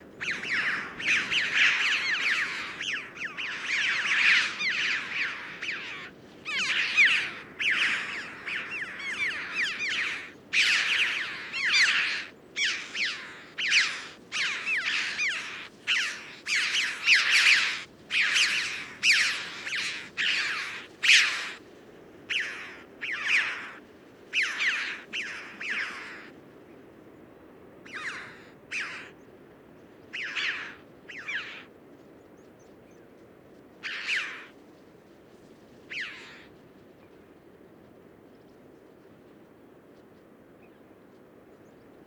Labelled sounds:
Red-billed Chough (Pyrrhocorax pyrrhocorax)
- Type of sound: flight call
- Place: Islay (near Kilchoman), Argyll and Bute Council, Scotland, United Kingdom
- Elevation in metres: 20
- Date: 2018-05-23 14:30
- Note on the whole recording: flock 24 in flight over dunes; HPF 150Hz for background surf